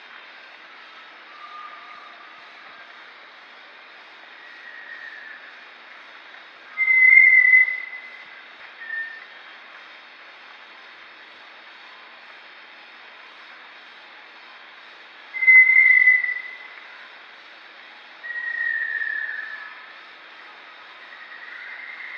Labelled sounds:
Little Tinamou (Crypturellus soui)
- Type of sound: call